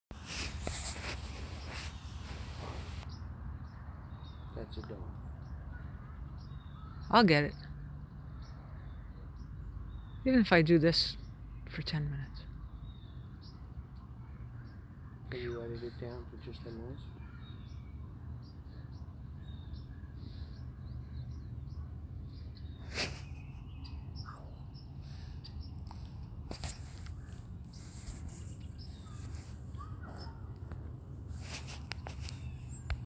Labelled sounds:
Green Heron (Butorides virescens)
- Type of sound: song
- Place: Carroll Township (near Dillsburg), York County, Pennsylvania, United States
- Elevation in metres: 170
- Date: 2019-04-25 19:30
- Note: The recording was shortened from 30 seconds to a 3 second clip in order to isolate the sound of the heron only